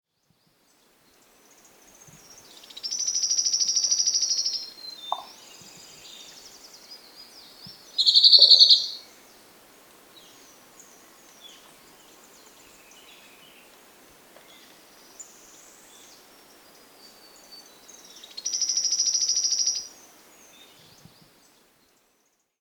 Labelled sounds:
Sharp-billed Treehunter (Heliobletus contaminatus)
- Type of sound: song
- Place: Campo Belo do Sul - Santa Catarina State, Brazil
- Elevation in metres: 1017
- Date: 2012-09-05 07:13